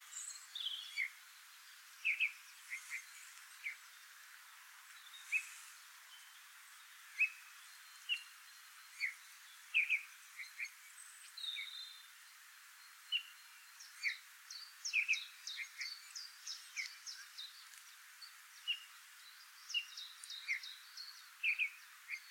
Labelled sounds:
Eurasian Bullfinch (Pyrrhula pyrrhula)
- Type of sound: song
- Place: Bloemendaal, Bloemendaal, North Holland, Netherlands
- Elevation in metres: 10
- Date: 2014-04-03 12:00